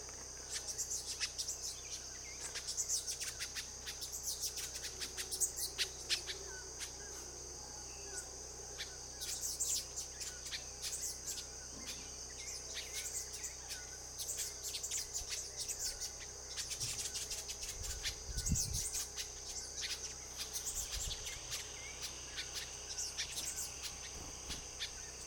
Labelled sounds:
Scarlet-rumped Tanager (Ramphocelus passerinii)
- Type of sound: call
- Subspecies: passerinii
- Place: Refugio Bartola, El Castillo, Departamento de Río San Juan, Nicaragua
- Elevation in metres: 70
- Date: 2017-03-10 05:40
- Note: Recording unmodified. Toucan in the background is Yellow-throated Toucan. Habitat was brushy marshland at edge of Rio San Juan